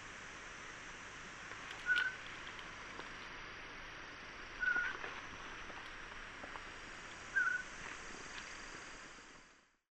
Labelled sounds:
Equatorial Akalat (Sheppardia aequatorialis)